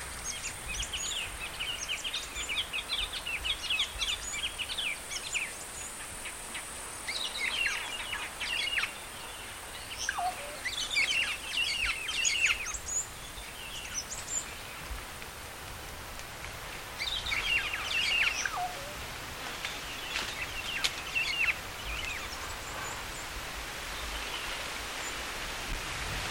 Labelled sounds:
Moluccan Cuckooshrike (Coracina atriceps)
- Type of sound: call